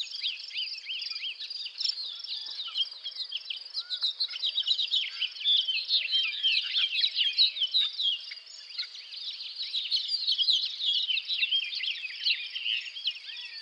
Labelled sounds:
Bullock's Oriole (Icterus bullockii)